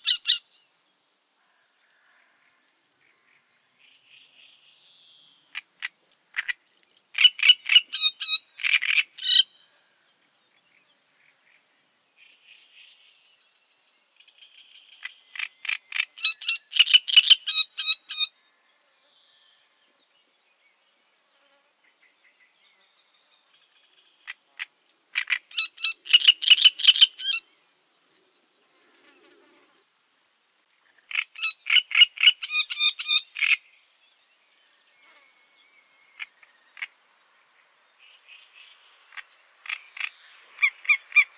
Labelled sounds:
Great Reed Warbler (Acrocephalus arundinaceus)
- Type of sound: song